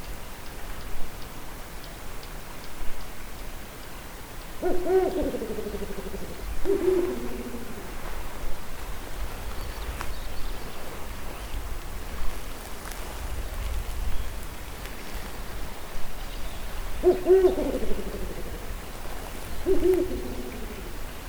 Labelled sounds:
Lesser Horned Owl (Bubo magellanicus)
- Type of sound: song